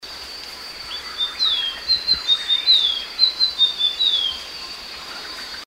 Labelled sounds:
Chestnut-breasted Nigrita (Nigrita bicolor)
- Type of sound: song
- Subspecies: brunnescens
- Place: Mount Kupe, Max's Trail, Nyasoso, Cameroon
- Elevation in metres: 1300
- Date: 2012-03-31